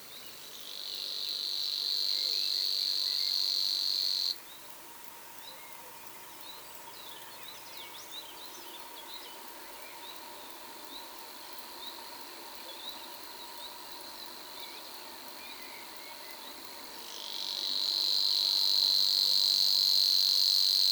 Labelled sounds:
Savi's Warbler (Locustella luscinioides)